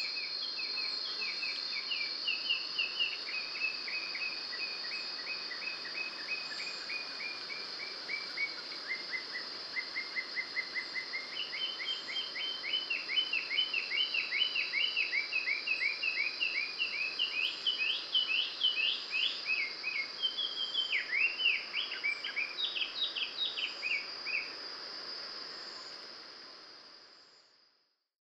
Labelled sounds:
Miombo Scrub Robin (Cercotrichas barbata)
- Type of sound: song